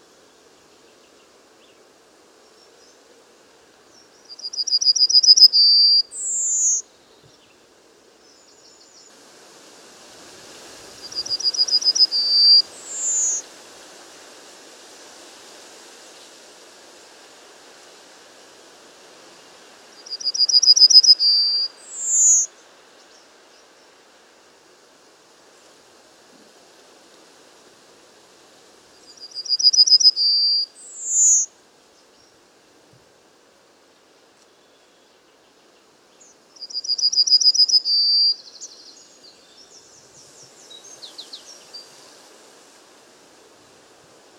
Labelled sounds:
Yellowhammer (Emberiza citrinella)
- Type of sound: song